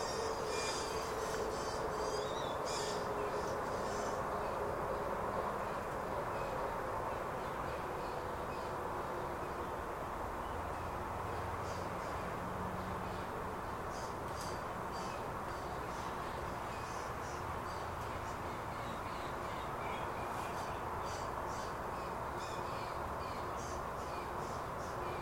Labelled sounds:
Blue Jay (Cyanocitta cristata)